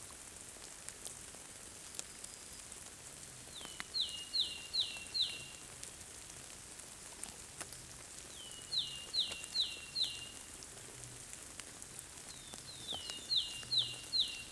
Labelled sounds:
Willow Tit (Poecile montanus)